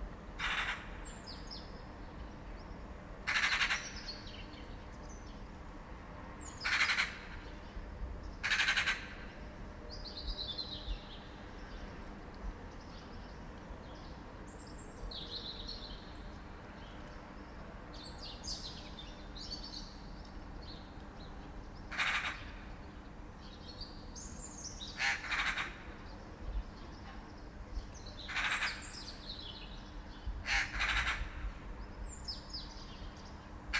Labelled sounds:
Eurasian Magpie (Pica pica)
- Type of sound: alarm call